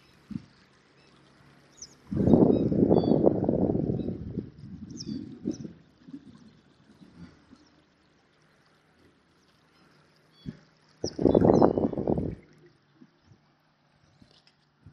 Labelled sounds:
River Tern (Sterna aurantia)
- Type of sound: call